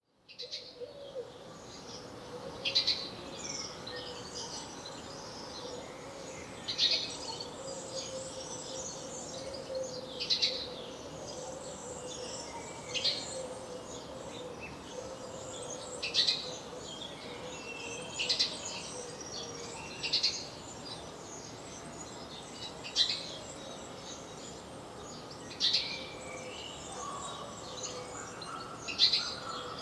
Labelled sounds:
House Sparrow (Passer domesticus)
- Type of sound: call
- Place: Santa Maria, Mato Santo Espírito(near Tavira), Tavira, Faro, Portugal
- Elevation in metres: 30
- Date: 2020-02-21 07:09